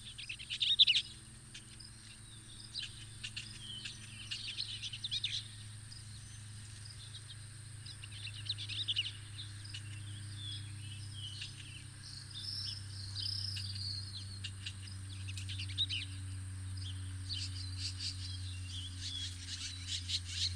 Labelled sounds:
Bell's Vireo (Vireo bellii)
- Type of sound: song